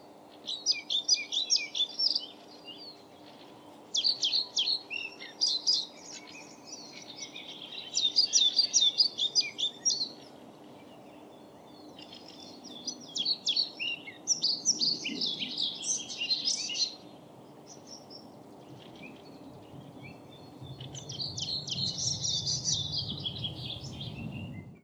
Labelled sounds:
European Pied Flycatcher (Ficedula hypoleuca)
- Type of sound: song
- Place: Baggböle, Umeå, Västerbottens län, Sweden
- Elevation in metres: 10
- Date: 2016-05-16 07:00